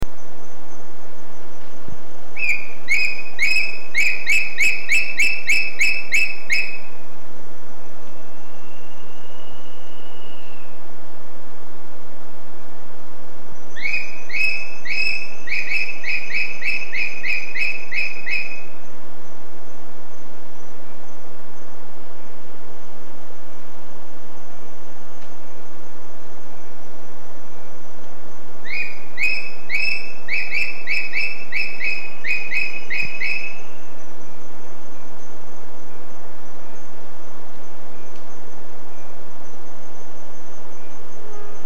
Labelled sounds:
Black Hawk-Eagle (Spizaetus tyrannus)
- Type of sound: song
- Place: Reserva Ecológica de Guapiaçu, RJ, Brazil
- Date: 2007-06-27 12:00
- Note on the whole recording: Immature song